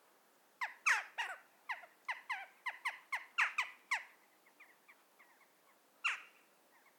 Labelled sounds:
Western Jackdaw (Coloeus monedula)
- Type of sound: call, flight call
- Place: Underhill Farm, Peak National Park, Staffordshire, England, United Kingdom
- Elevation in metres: 340
- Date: 2017-12-12 09:30